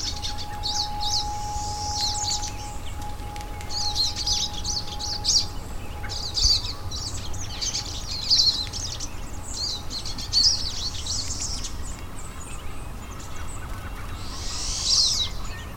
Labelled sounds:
Pine Siskin (Spinus pinus)